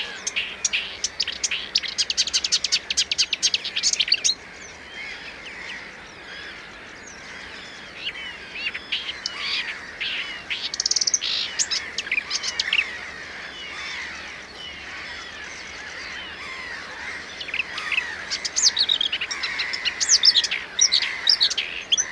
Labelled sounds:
Marsh Warbler (Acrocephalus palustris)
- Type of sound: song